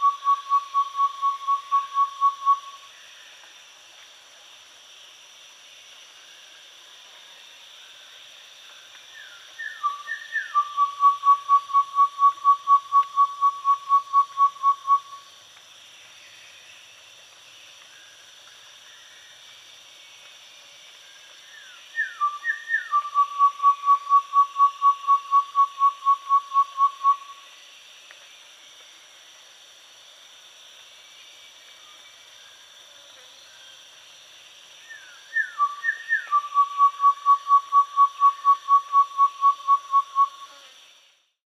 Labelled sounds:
Black-throated Babbler (Stachyris nigricollis)
- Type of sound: song